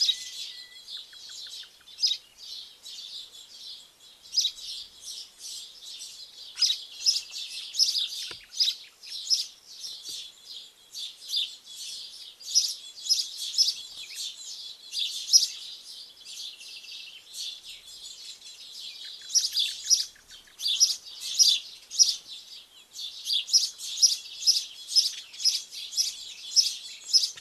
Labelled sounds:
House Sparrow (Passer domesticus)